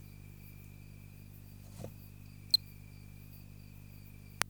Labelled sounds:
Eugryllodes pipiens
- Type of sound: calling song
- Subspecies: pipiens
- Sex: male
- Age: adult
- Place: Alicante, Sierra de Menechaor near Ibi, Spain
- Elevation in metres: 1150
- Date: 1980-09-15 21:00
- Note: Filename: eupi8001.wav; tape no.: U20/80g; oder andere Tiere dieser Population